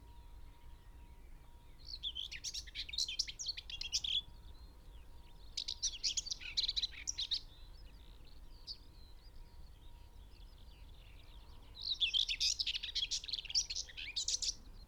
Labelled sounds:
Common Whitethroat (Curruca communis)